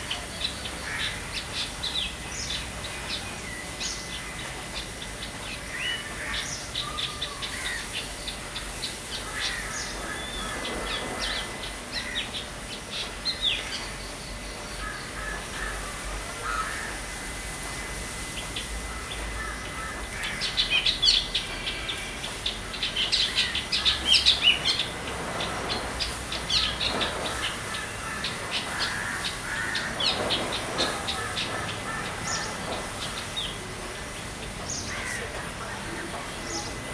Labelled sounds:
Ashy Drongo (Dicrurus leucophaeus)
- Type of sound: song